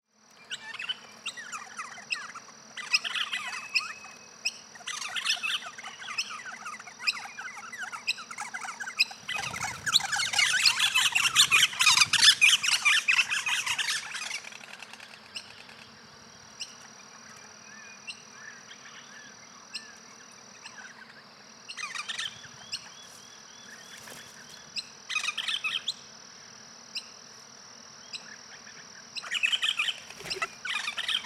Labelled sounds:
Eastern Rosella (Platycercus eximius)
- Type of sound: call
- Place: Bimbi, New South Wales, Australia
- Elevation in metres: 480
- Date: 2021-10-08 17:00
- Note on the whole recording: Noisy MIner calls interfere at the start of this cut